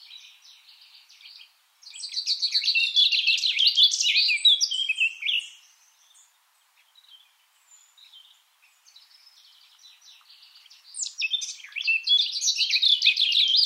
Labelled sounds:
Eurasian Blackcap (Sylvia atricapilla)
- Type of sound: song